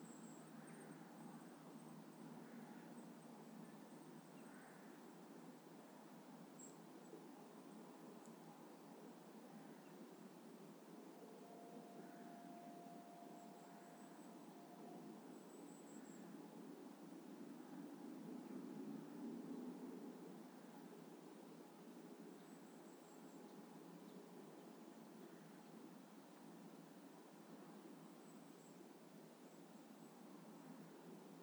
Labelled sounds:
Goldcrest (Regulus regulus)
- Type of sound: call